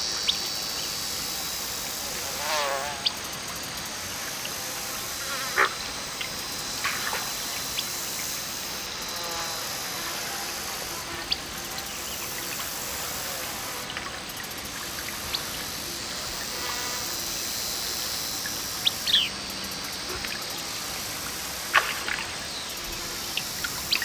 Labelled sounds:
Willow Flycatcher (Empidonax traillii)